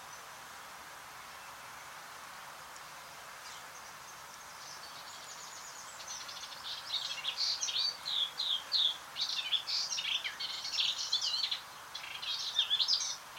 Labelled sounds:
Melodious Warbler (Hippolais polyglotta)
- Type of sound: song